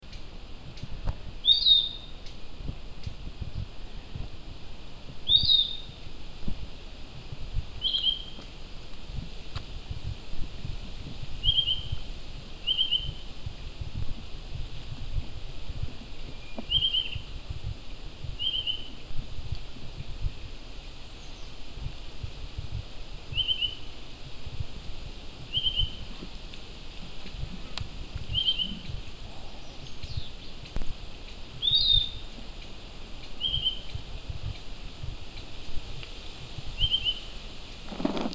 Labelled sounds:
Piratic Flycatcher (Legatus leucophaius)
- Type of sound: call, song
- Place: Água Clara, Mato Grosso do Sul, Brazil
- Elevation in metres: 320
- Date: 2012-01-13 07:00
- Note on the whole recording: FNJV 29523 - Casa da Floresta